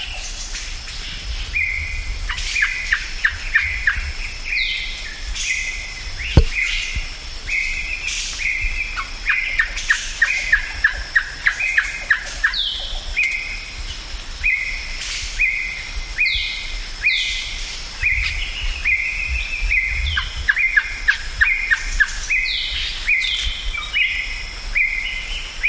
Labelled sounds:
Grey-cheeked Tit-Babbler (Mixornis flavicollis)